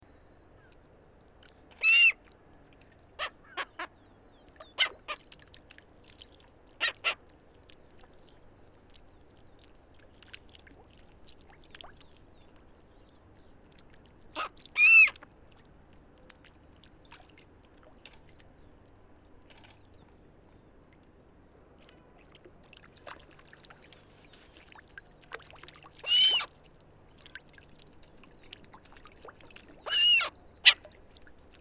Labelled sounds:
Dolphin Gull (Leucophaeus scoresbii)
- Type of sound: call
- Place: Porvenir, Tierra del Fuego, XII Region, Chile
- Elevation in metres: 0
- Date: 2011-10-25 19:00
- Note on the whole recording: natural vocalization; various call types from a group of adult birds